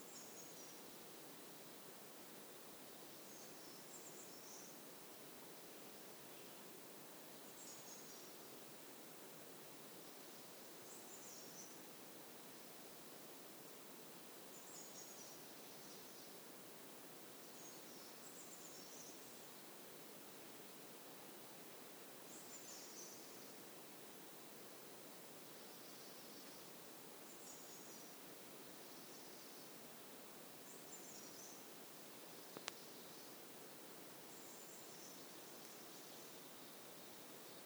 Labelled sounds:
Snowy-browed Flycatcher (Ficedula hyperythra)
- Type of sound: song